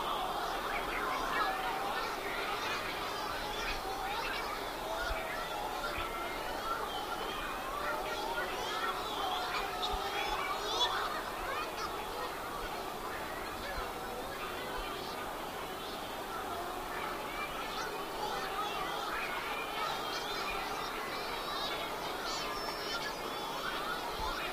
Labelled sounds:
Scopoli's Shearwater (Calonectris diomedea)
- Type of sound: song